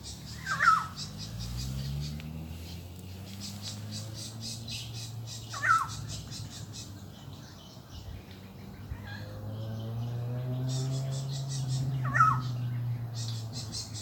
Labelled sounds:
Helmeted Friarbird (Philemon buceroides)
- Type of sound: song